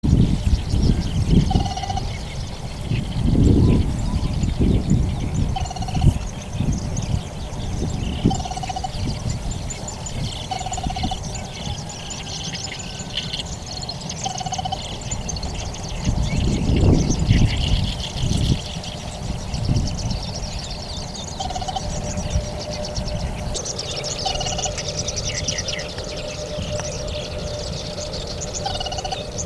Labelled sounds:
Band-bellied Crake (Zapornia paykullii)
- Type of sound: song
- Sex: male
- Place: Sibirtsevo, Chernigovskiy rayon, Primorskiy kray, Russian Federation
- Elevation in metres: 70
- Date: 2015-05-25 06:30